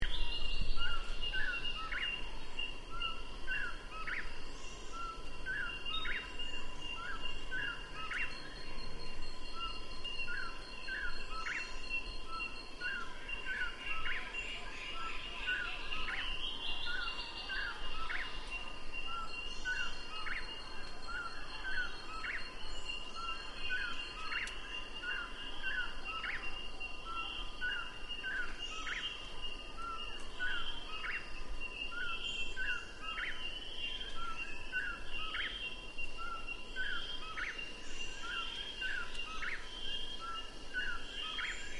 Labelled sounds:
Large-headed Flatbill (Ramphotrigon megacephalum)
- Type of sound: song
- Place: Cristalino Jungle Lodge, MT, Brazil
- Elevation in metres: 260
- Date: 2011-09-22 05:23
- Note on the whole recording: Extended cut of pre-dawn song. Along the Taboca trail 1/2km from lodge in terra firme forest